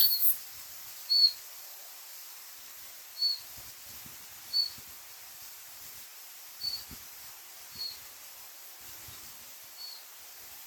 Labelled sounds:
Common Chiffchaff (Phylloscopus collybita)
- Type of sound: call
- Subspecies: tristis
- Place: Gundinci, Općina Gundinci, Brod-Posavina County, Croatia
- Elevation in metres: 10
- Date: 2022-01-05 14:30